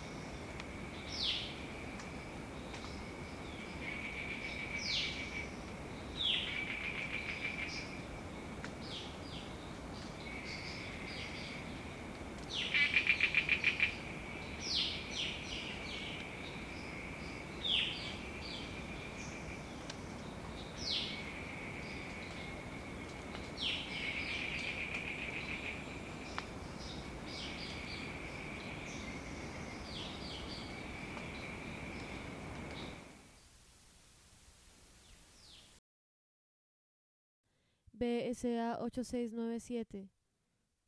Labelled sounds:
White-capped Tanager (Sericossypha albocristata)